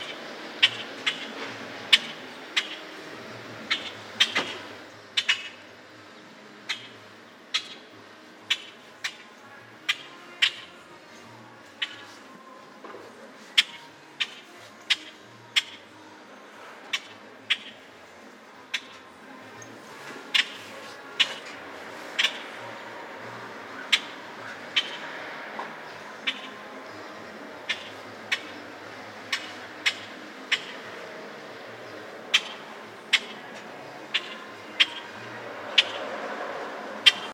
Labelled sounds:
Great-tailed Grackle (Quiscalus mexicanus)
- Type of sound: call